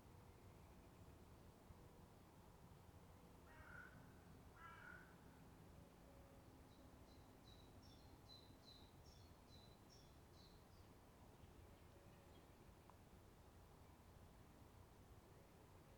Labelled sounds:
Common Chiffchaff (Phylloscopus collybita)